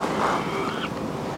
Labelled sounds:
Short-eared Owl (Asio flammeus)
- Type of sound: call
- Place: Wetteraukreis (near Florstadt), Darmstadt, Hessen, Germany
- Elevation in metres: 120
- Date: 2021-01-02 17:30